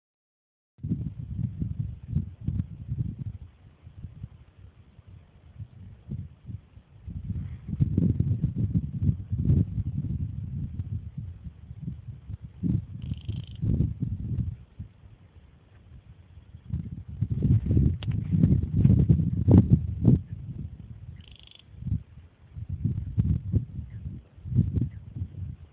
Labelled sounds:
Baillon's Crake (Zapornia pusilla)
- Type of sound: song
- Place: Nene Washes, Cambs., United Kingdom
- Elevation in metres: 1
- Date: 2012-06-06 00:30